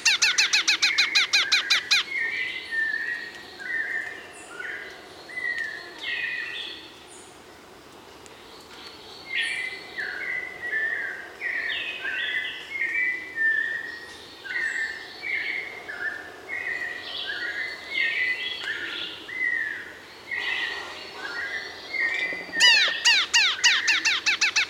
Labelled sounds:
Grey-hooded Flycatcher (Mionectes rufiventris)